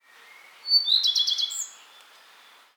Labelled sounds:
Common Redstart (Phoenicurus phoenicurus)
- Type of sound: song
- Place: Kreisfreie Stadt Frankfurt am Main (near Frankfurt am Main), Darmstadt, Hessen, Germany
- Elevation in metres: 100
- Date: 2021-05-20 16:30